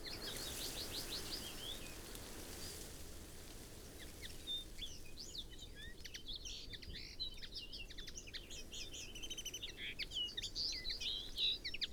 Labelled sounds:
Common Linnet (Linaria cannabina)
- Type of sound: song